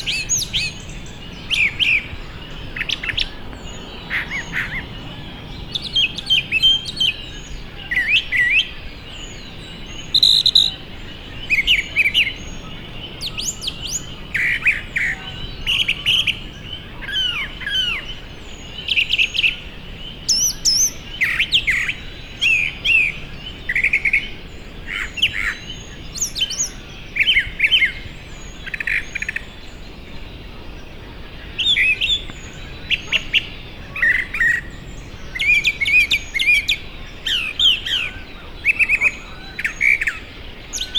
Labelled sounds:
Brown Thrasher (Toxostoma rufum)
- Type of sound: song